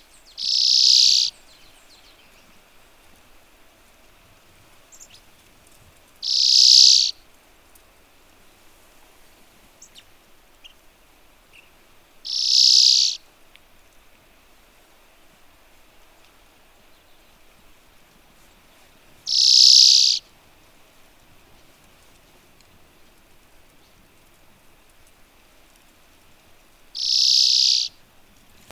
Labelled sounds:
Band-tailed Seedeater (Catamenia analis)
- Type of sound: song